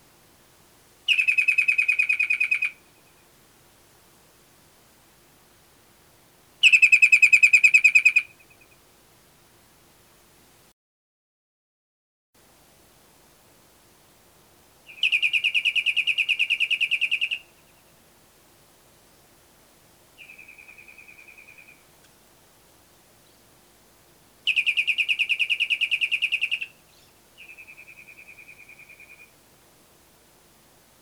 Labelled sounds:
Equatorial Antpitta (Grallaria saturata)
- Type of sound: alarm call